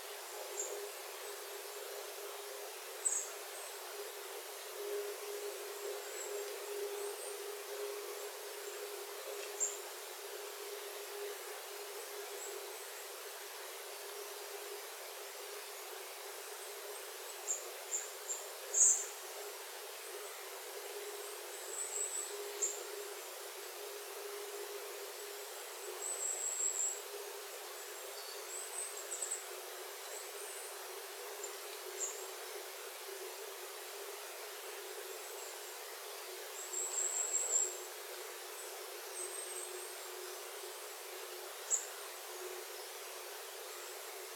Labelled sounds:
Long-tailed Tit (Aegithalos caudatus)